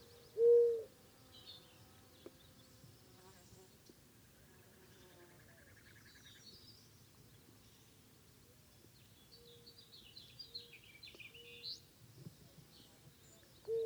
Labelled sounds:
Mourning Dove (Zenaida macroura)
- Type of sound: song